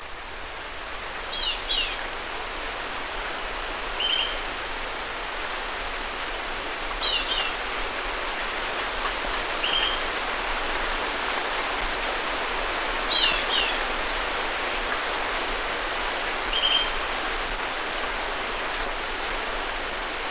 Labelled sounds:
Orange-bellied Euphonia (Euphonia xanthogaster)
- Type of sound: call
- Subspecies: exsul
- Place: Rancho Grande area, Aragua, Venezuela
- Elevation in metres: 1200
- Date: 1995-03-26 07:30
- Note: ID certainty 100%. (Archiv. tape 16 side B track 3 seq. A)